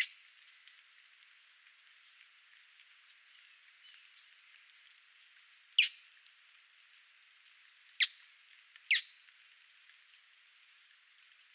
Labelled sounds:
Ash-colored Tapaculo (Myornis senilis)
- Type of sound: call